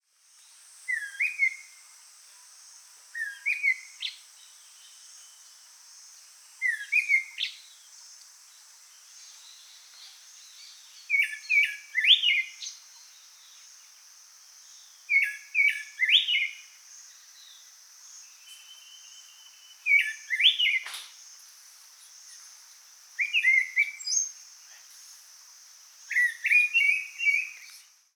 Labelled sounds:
Black-breasted Thrush (Turdus dissimilis)
- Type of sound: song
- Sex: male
- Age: adult
- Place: Chiang Dao Wildlife Sanctuary, Den Ya Khat substation, Chiang Dao District, Chiang Mai, Thailand
- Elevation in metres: 1100
- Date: 2022-04-12 13:00